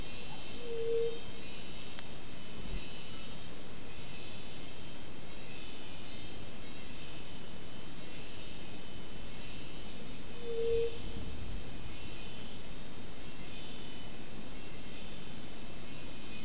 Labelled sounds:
White-tipped Dove (Leptotila verreauxi)
- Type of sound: song
- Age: adult
- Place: Sinop, Mato Grosso, Estrada Clotilde, Brazil
- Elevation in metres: 380
- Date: 2022-09-20 17:28
- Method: in the hand